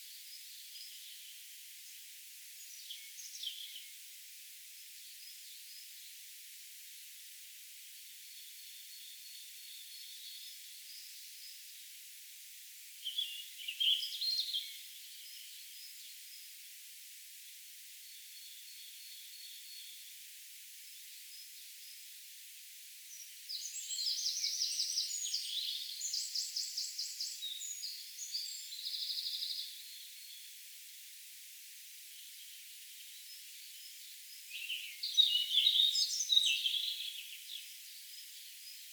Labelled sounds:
European Robin (Erithacus rubecula)
- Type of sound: song